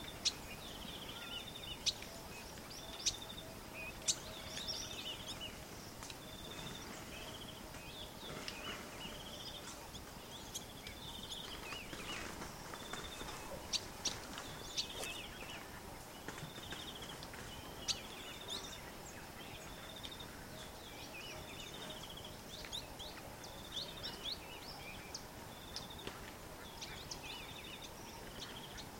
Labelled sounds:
Red-billed Firefinch (Lagonosticta senegala)
- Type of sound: call
- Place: Zambia Brindavan River Camp, Zambezi River, Zambia
- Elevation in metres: 360
- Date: 2012-07-05 07:00